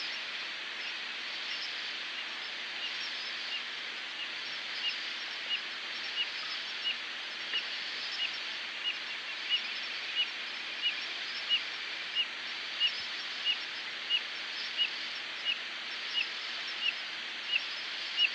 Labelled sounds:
Spotted Nothura (Nothura maculosa)